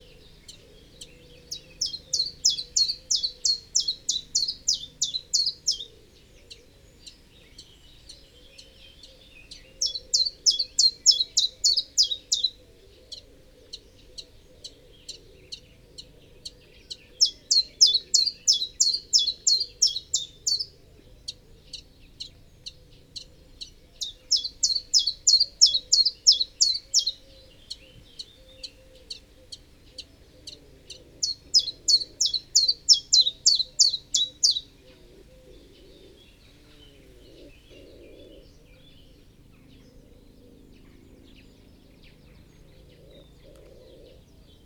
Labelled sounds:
Common Chiffchaff (Phylloscopus collybita)
- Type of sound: song
- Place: Ryedale District (near Helperthorpe), North Yorkshire, England, United Kingdom
- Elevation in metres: 80
- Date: 2016-06-11 06:32